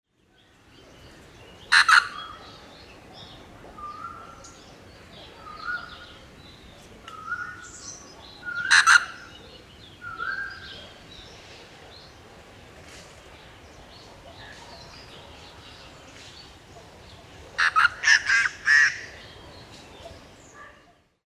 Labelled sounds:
Grey Treepie (Dendrocitta formosae)